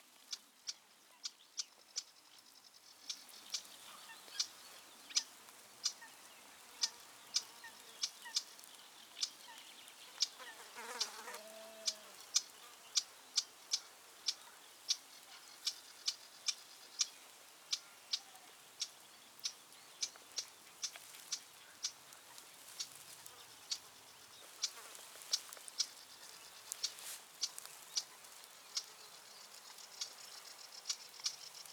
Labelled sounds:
Sedge Warbler (Acrocephalus schoenobaenus)
- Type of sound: call
- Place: Saulgé, Vienne, Aquitaine-Limousin-Poitou-Charentes, France
- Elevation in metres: 130
- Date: 2022-04-24 12:00